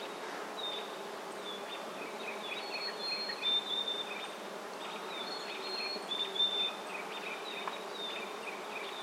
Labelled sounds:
Mountain Chickadee (Poecile gambeli)
- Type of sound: song
- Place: Helmville, Powell County, Montana, United States
- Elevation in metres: 1300
- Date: 2014-07-22 07:30